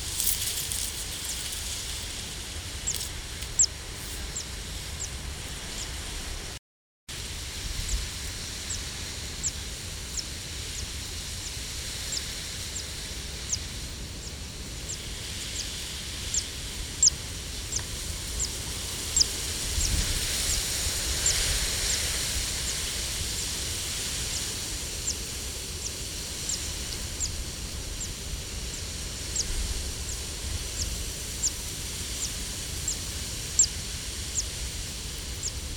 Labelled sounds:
Zitting Cisticola (Cisticola juncidis)
- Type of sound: song